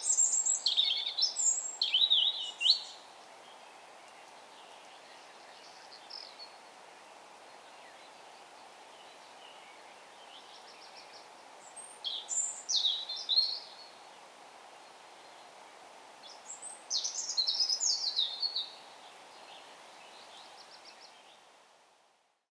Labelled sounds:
European Robin (Erithacus rubecula)
- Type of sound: song